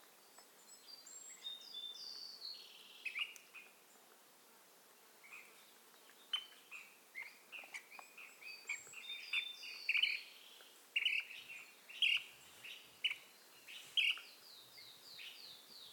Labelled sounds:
Ash-throated Flycatcher (Myiarchus cinerascens)
- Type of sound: call